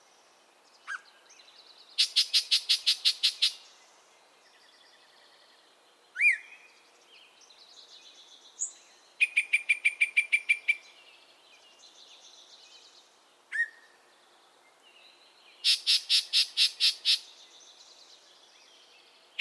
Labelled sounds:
Yellow-breasted Chat (Icteria virens)
- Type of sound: song
- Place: Boulder, Boulder County, Colorado, United States
- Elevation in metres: 1600
- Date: 2018-07-01 05:03
- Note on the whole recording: A Yellow-breasted Chat sings from a dense tangle, back end of Sawhill Ponds